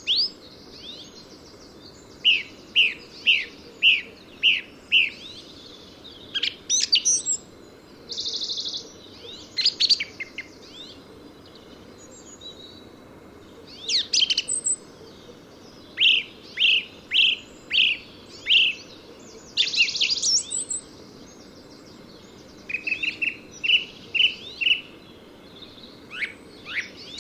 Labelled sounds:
Song Thrush (Turdus philomelos)
- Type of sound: song